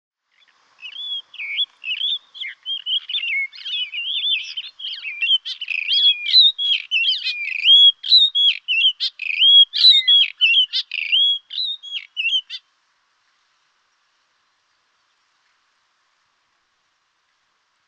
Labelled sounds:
Sooty Chat (Myrmecocichla nigra)